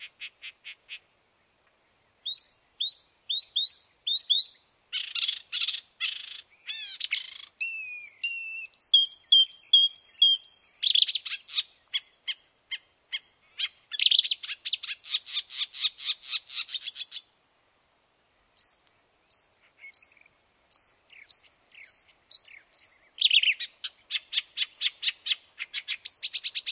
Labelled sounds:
Marsh Warbler (Acrocephalus palustris)